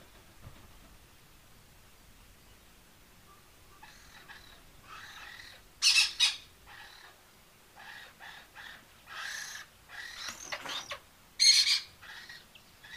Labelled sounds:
Lesser Kestrel (Falco naumanni)